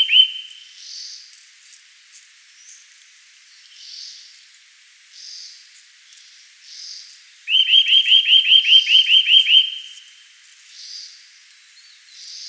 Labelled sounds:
Eurasian Nuthatch (Sitta europaea)
- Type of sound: call